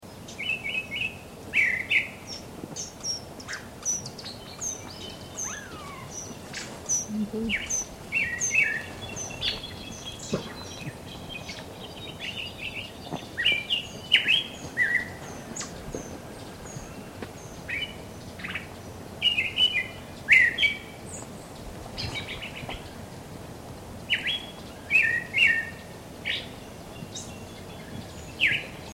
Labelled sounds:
Black Thrush (Turdus infuscatus)
- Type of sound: song
- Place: La Cumbre, Oaxaca, Mexico
- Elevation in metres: 2800
- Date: 2005-12-26 7:30